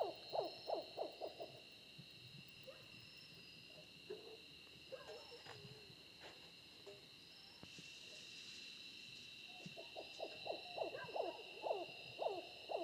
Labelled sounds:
Mottled Owl (Strix virgata)
- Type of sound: song